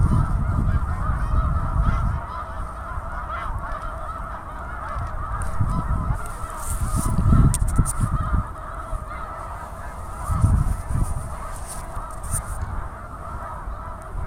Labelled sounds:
Snow Goose (Anser caerulescens)